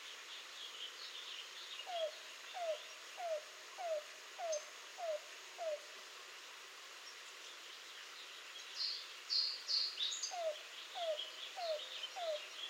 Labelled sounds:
Yellow-billed Cuckoo (Coccyzus americanus)
- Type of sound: song